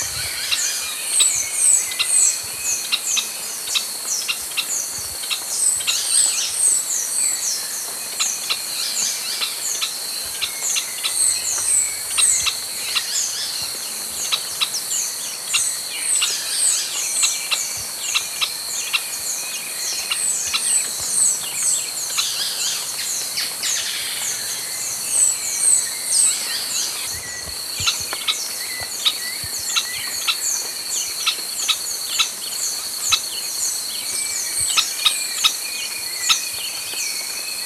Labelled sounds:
Striated Softtail (Thripophaga macroura)
- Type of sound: call